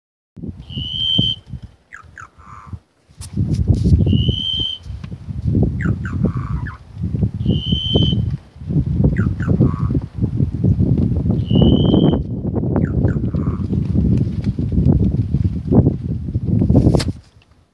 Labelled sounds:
Brubru (Nilaus afer)
- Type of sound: song
- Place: Oldoinyo Sambu, Arusha, Tanzania
- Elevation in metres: 1400
- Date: 2018-12-01
- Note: Habitat:rocky acacia scrub